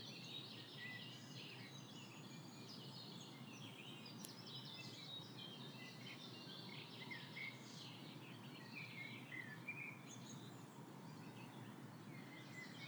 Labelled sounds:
Eurasian Blackcap (Sylvia atricapilla)